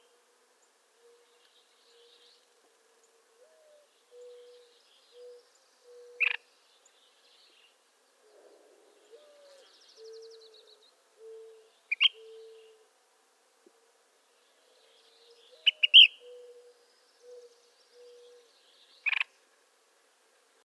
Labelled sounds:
Ash-throated Flycatcher (Myiarchus cinerascens)
- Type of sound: call